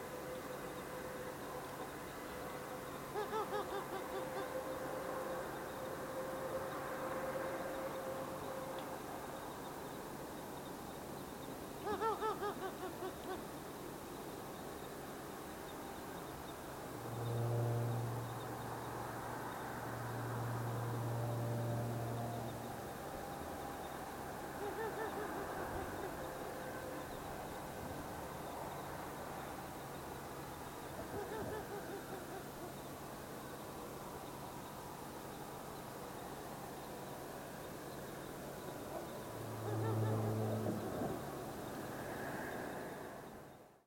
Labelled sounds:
Eurasian Eagle-Owl (Bubo bubo)
- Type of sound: alarm call